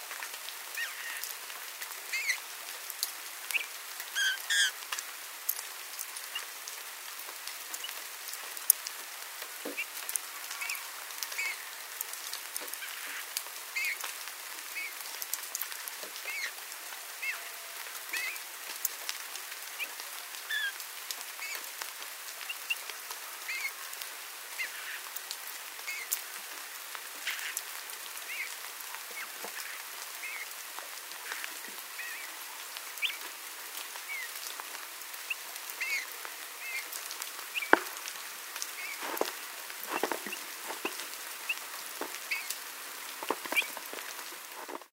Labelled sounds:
Eurasian Bullfinch (Pyrrhula pyrrhula)
- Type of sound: song